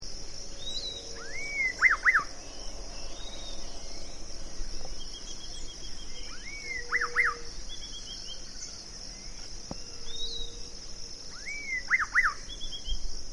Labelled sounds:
Moustached Wren (Pheugopedius genibarbis)
- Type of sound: call
- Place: Reserva Ecológica de Guapi Açu (REGUA), RJ, Brazil
- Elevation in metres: 30
- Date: 2011-11-15 09:53
- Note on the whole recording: "Woo-woo" calls. Recorded from footpaths around the large wetlands